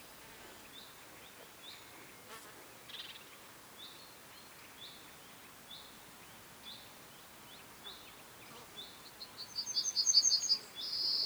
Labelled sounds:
Yellowhammer (Emberiza citrinella)
- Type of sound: song